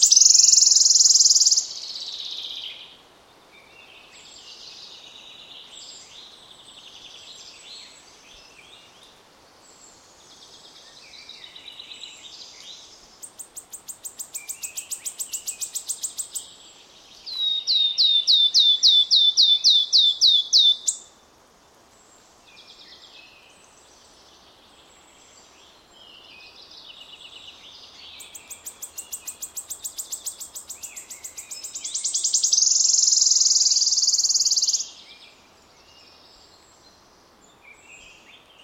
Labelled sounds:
Wood Warbler (Phylloscopus sibilatrix)
- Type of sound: song